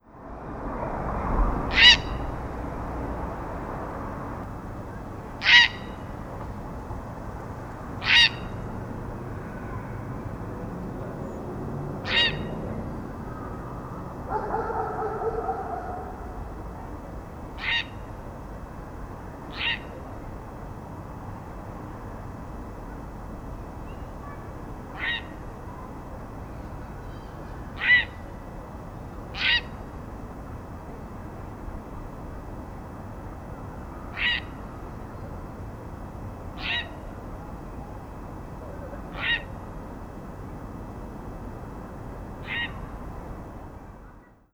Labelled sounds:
Grey Heron (Ardea cinerea)
- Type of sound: nocturnal flight call
- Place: Tartu, Tartu City, Tartu maakond, Estonia
- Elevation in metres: 70
- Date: 2020-10-07 20:30